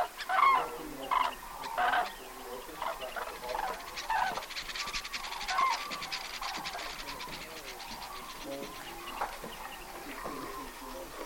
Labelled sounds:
Common Crane (Grus grus)
- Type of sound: call